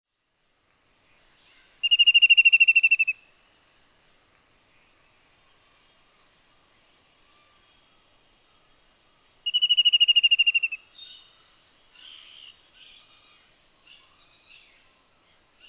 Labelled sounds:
White-throated Kingfisher (Halcyon smyrnensis)